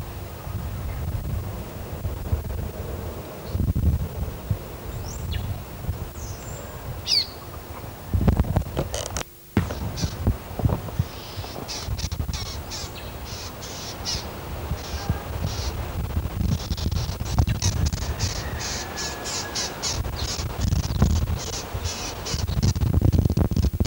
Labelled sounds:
Polynesian Triller (Lalage maculosa)
- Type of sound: call